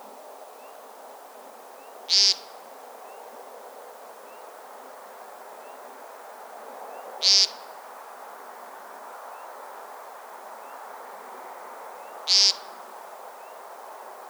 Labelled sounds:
American Woodcock (Scolopax minor)
- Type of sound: call